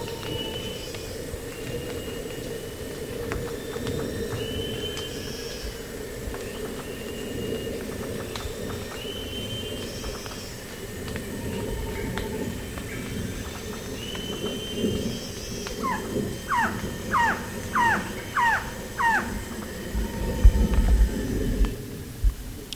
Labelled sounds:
Red-naped Trogon (Harpactes kasumba)
- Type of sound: song